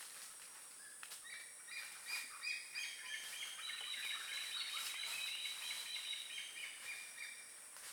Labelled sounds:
African Pied Hornbill (Lophoceros fasciatus)
- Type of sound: song
- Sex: male
- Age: adult
- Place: Mbam et Djerem National Park, WCS research station for Chimpanzee studies, main camp, Cameroon
- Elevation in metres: 750
- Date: 2019-03-04 08:00
- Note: I heard this hornbill on forest edge near the river close to the camp, almost sure from canopy